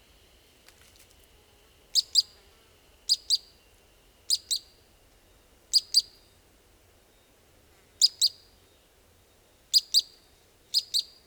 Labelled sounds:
Scaled Antbird (Drymophila squamata)
- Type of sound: call